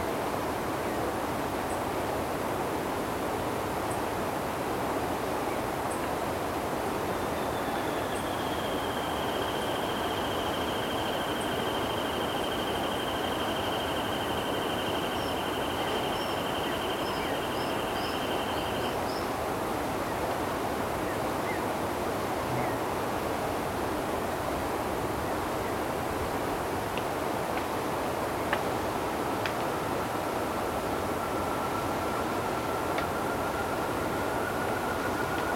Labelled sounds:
Barred Antthrush (Chamaeza mollissima)
- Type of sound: song